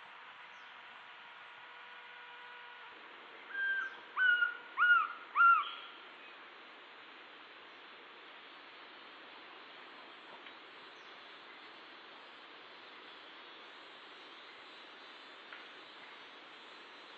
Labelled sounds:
Black-throated Trogon (Trogon rufus)
- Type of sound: song